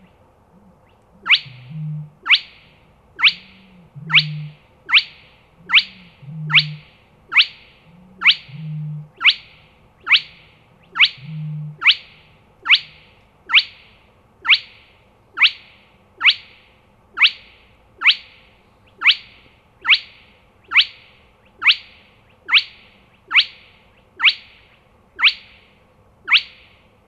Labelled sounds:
Spotted Crake (Porzana porzana)
- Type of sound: call